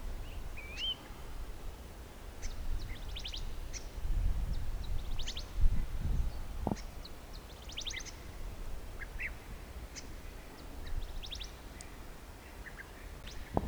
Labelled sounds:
Gurney's Sugarbird (Promerops gurneyi)
- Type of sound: call